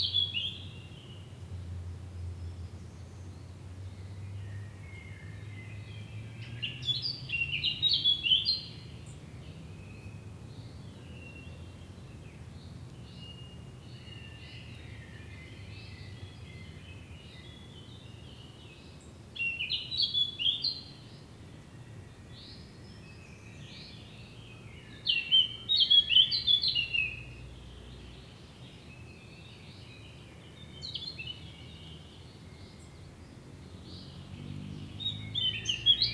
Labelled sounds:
Eurasian Blackcap (Sylvia atricapilla)
- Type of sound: song